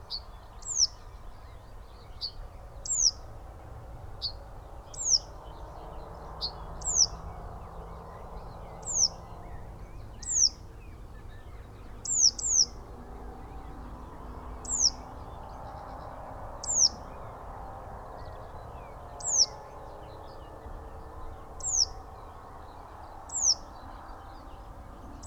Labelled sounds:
Western Yellow Wagtail (Motacilla flava)